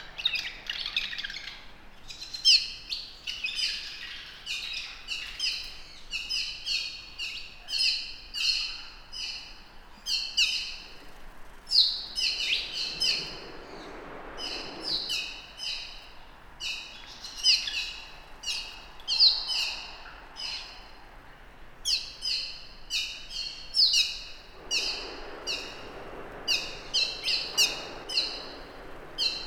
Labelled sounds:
Cave Swallow (Petrochelidon fulva)